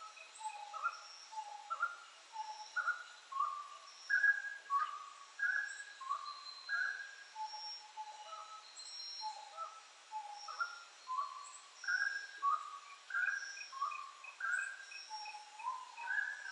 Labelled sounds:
Grey-cowled Wood Rail (Aramides cajaneus)
- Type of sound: song